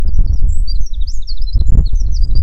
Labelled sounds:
Eurasian Wren (Troglodytes troglodytes)
- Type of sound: song
- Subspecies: troglodytes
- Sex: male
- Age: adult
- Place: Behind the hospital Flat Holm, United Kingdom
- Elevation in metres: 30
- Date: 2017-08-26 07:30